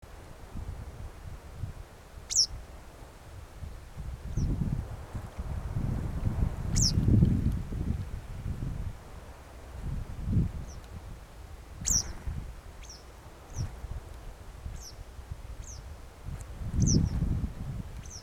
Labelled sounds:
Eastern Yellow Wagtail (Motacilla tschutschensis)
- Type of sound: alarm call, call
- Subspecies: taivana
- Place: Noglikskiy Rayon, Sakhalin Oblast, Russian Federation
- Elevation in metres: 10
- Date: 2018-07-20 08:00